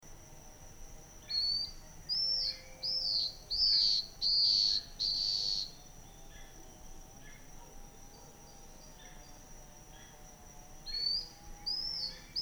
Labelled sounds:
Scaled Antbird (Drymophila squamata)
- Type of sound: song
- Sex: male
- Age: adult
- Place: Reserva Ecológica dos Petroleiros, Tinguá, Nova Iguaçu, RJ, Brazil
- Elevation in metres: 200
- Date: 2018-06-06 17:00